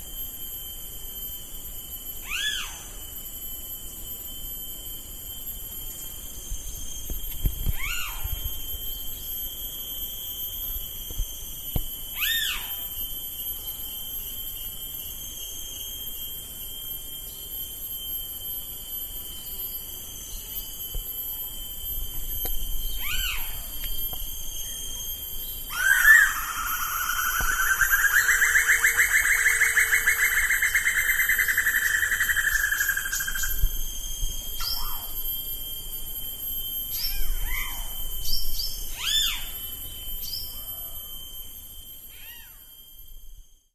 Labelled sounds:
Banded Broadbill (Eurylaimus javanicus)